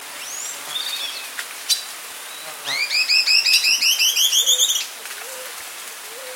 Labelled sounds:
Cinereous Becard (Pachyramphus rufus)
- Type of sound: call
- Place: Kourou, Guatemala, French Guiana
- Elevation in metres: 10
- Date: 2018-11-22 11:00